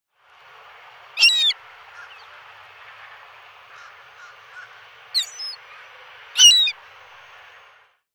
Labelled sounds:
Ring-billed Gull (Larus delawarensis)
- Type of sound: call
- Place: Sand Point Park, Titusville, Brevard Co, Florida, United States
- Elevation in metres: 0
- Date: 2014-01-14 08:59
- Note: adult in roosting flock in park